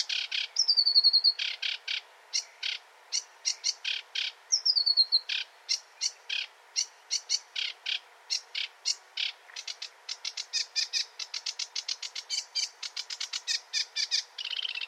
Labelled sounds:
Sedge Warbler (Acrocephalus schoenobaenus)
- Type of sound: song